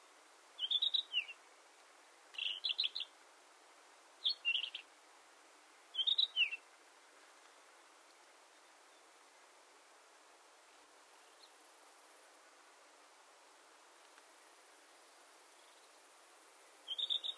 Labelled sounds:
Rufous-tailed Scrub Robin (Cercotrichas galactotes)
- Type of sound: song